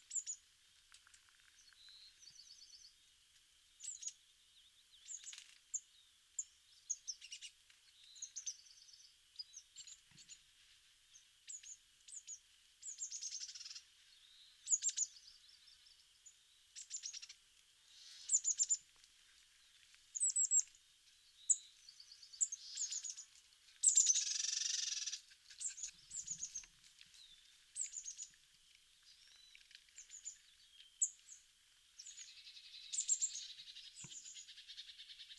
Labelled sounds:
Bridled Titmouse (Baeolophus wollweberi)
- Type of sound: call
- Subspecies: wollweberi
- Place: San Augustin Etla, camino al bosque, Mexico
- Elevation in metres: 1900
- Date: 2020-08-18 08:30